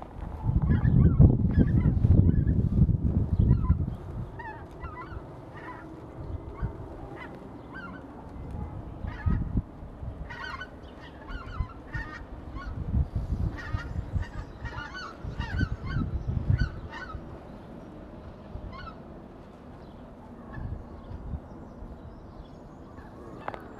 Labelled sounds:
Greater White-fronted Goose (Anser albifrons)
- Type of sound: flight call
- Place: Rozvadiv, Mykolaivs'kyi district, L'vivs'ka oblast, Ukraine
- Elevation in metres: 260
- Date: 2024-03-05 11:00